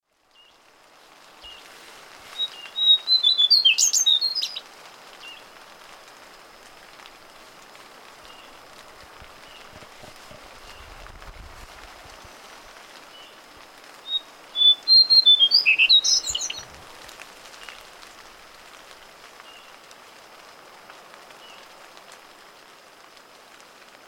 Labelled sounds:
Lesser Shortwing (Brachypteryx leucophris)
- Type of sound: song
- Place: KM34.5 Ridge Fork, Doi Inthanon National Park, Thailand
- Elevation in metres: 1600
- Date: 2014-07-08 14:30
- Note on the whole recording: Probably same individual as XC188068